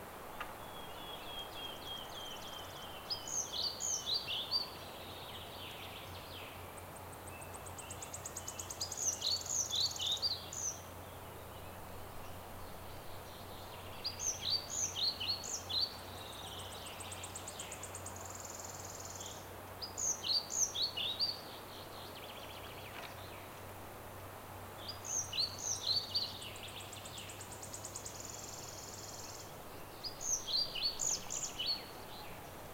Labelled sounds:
European Pied Flycatcher (Ficedula hypoleuca)
- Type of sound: song
- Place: Dubrava, Brescki rajon, Brest Region, Belarus
- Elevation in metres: 160
- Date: 2022-05-05 10:23